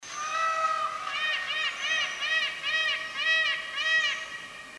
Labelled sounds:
Indian Peafowl (Pavo cristatus)
- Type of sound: call
- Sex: male
- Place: Kanha National Park, Balaghat, Madhya Pradesh, India
- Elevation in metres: 650
- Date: 2009-05-29 09:30